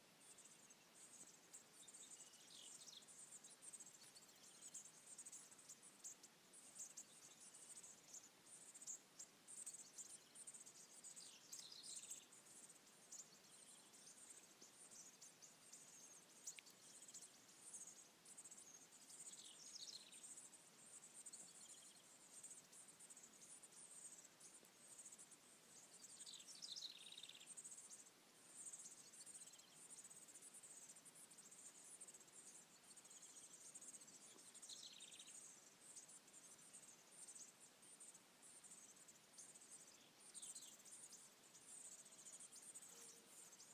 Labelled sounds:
American Bushtit (Psaltriparus minimus)
- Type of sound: call